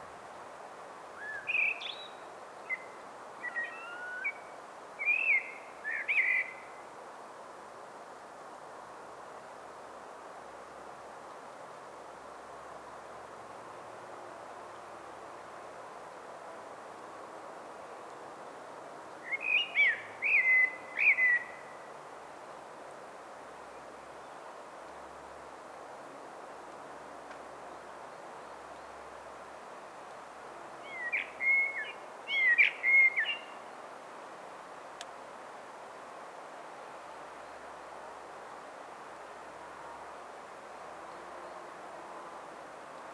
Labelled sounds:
Common Blackbird (Turdus merula)